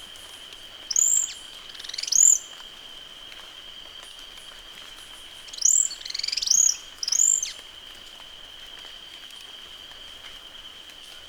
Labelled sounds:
White-bibbed Manakin (Corapipo leucorrhoa)
- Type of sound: lekking